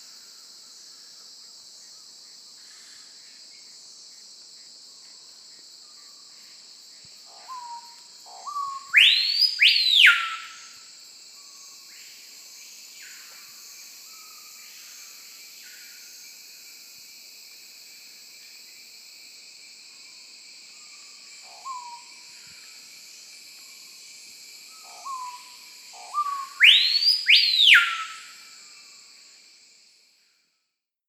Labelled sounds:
Screaming Piha (Lipaugus vociferans)
- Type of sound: song